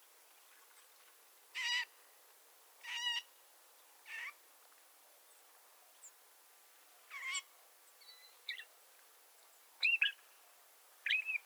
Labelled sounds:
Loggerhead Shrike (Lanius ludovicianus)
- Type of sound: song